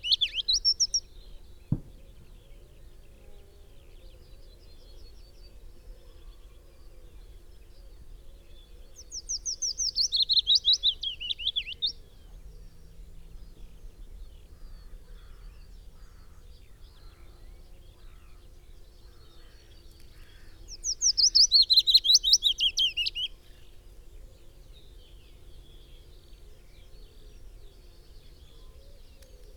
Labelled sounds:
Willow Warbler (Phylloscopus trochilus)
- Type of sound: song